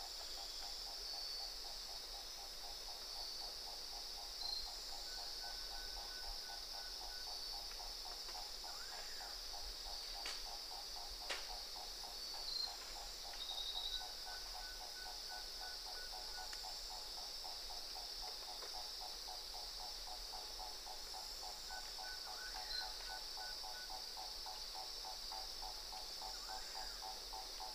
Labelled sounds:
Pauraque (Nyctidromus albicollis)